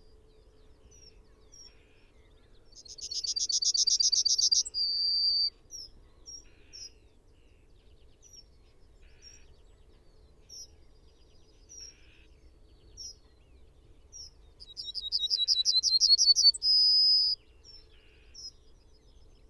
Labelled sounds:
Yellowhammer (Emberiza citrinella)
- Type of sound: song